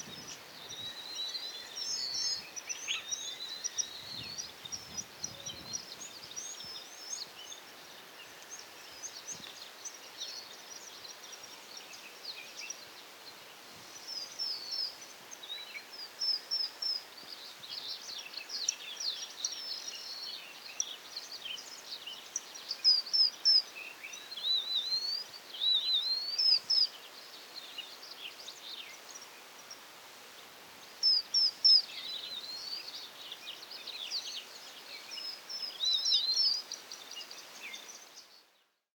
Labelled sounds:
Black-faced Waxbill (Brunhilda erythronotos)